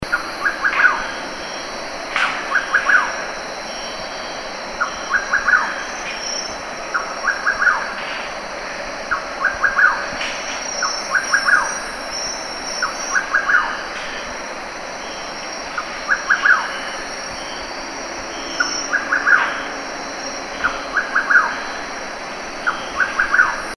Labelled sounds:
Rufous Nightjar (Antrostomus rufus)
- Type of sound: canto
- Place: RPPN Pacatuba, Sape-PB, Paraíba, Brazil
- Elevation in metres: 85
- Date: 2013-11-16
- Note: habitat:Mata Atlântica;time: noite; recorder:Sony; microphone:Olimpus; volume setting:automático; weather:Ceu aberto